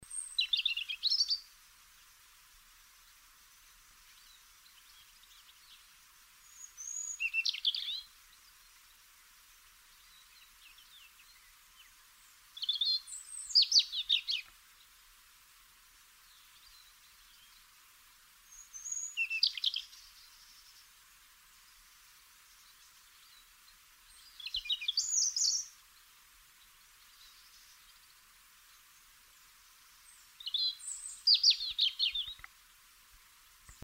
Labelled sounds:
European Robin (Erithacus rubecula)
- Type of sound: song
- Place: Ervedal, Avis, Portalegre, Portugal
- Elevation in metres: 200
- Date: 2015-10-07 08:00